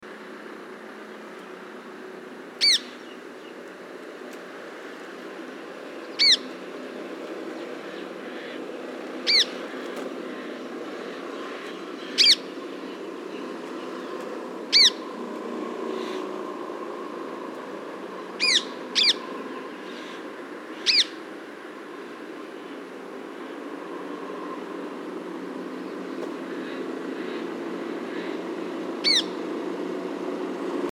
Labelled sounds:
Rose-ringed Parakeet (Psittacula krameri)
- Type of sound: call, calls of a single perched bird
- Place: Al Bustan Hotel, Oman
- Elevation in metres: 50
- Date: 2010-02-11 09:35